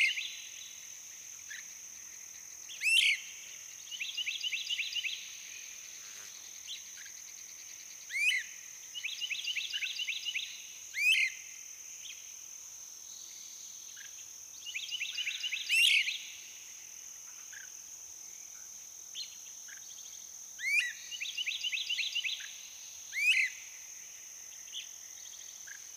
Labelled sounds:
Great Crested Flycatcher (Myiarchus crinitus)
- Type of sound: dawn song